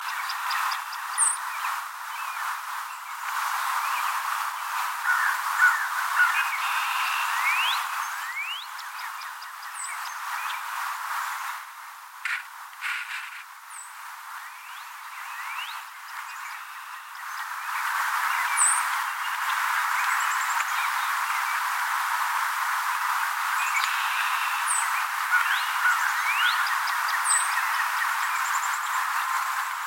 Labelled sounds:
White-throated Sparrow (Zonotrichia albicollis)
- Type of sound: call
- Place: Peterborough, Peterborough County, Ontario, Canada
- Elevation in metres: 220
- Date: 2016-03-08 08:00
- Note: Giving 'sEeet' calls from phragmites. Not seen